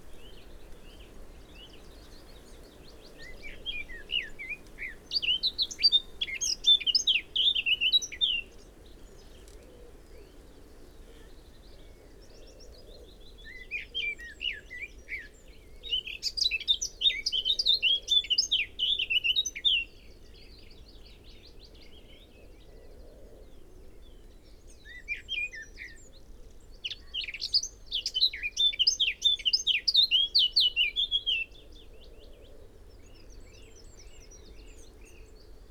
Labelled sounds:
Eurasian Blackcap (Sylvia atricapilla)
- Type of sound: song